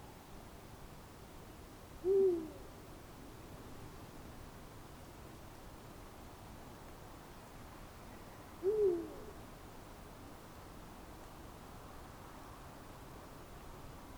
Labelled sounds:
Eurasian Eagle-Owl (Bubo bubo)
- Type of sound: song